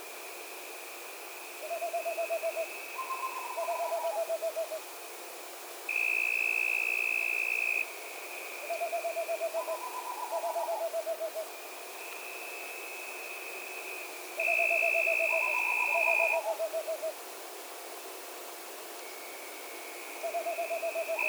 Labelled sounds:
White-throated Screech Owl (Megascops albogularis)
- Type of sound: song